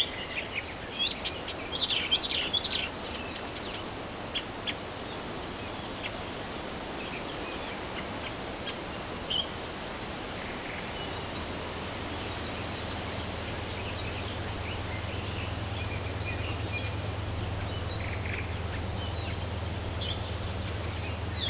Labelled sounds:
Blyth's Reed Warbler (Acrocephalus dumetorum)
- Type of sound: song